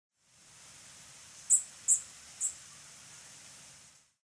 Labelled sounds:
Black-and-white Warbler (Mniotilta varia)
- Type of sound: flight call
- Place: Mahogany Hammock, Everglades National Park, Miami-Dade Co., Florida, United States
- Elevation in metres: 0
- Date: 2014-01-26 12:57
- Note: First call as it was just taking off in short flight to nearby tree